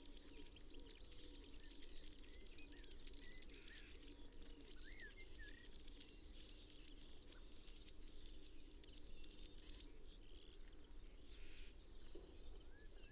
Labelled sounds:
Long-tailed Tit (Aegithalos caudatus)